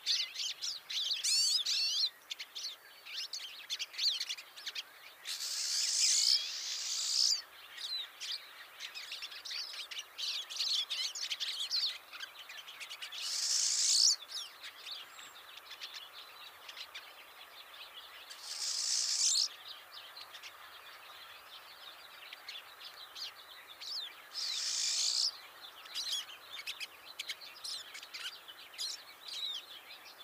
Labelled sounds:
Pine Siskin (Spinus pinus)